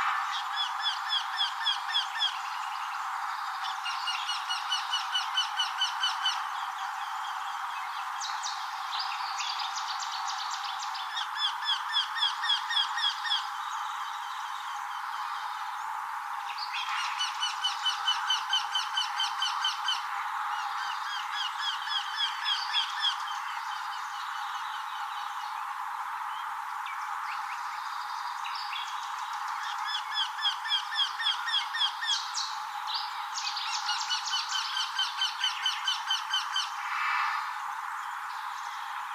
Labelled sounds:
Eurasian Wryneck (Jynx torquilla)
- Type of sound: song